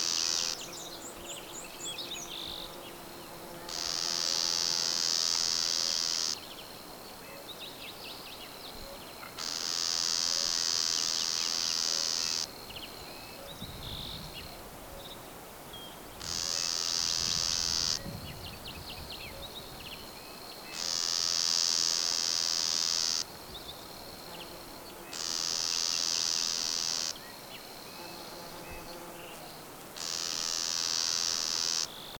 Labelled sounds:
Chinese Bush Warbler (Locustella tacsanowskia)
- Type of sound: song